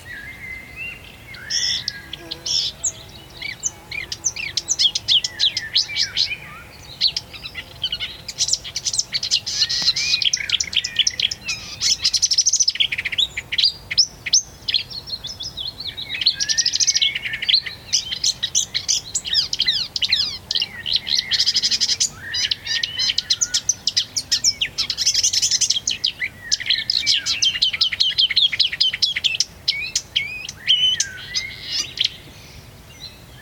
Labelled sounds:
Marsh Warbler (Acrocephalus palustris)
- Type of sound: song